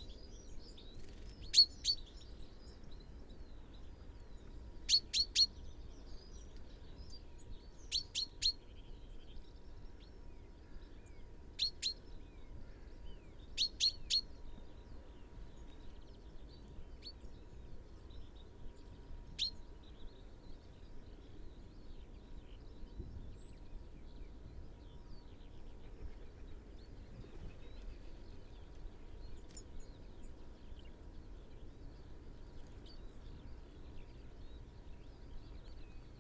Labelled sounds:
Common Chaffinch (Fringilla coelebs)
- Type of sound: call